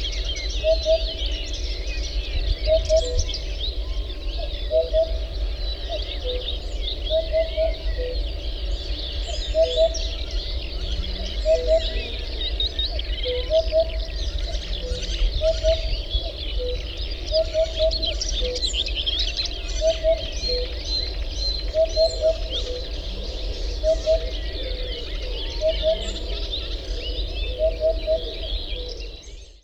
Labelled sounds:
Eurasian Hoopoe (Upupa epops)
- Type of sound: song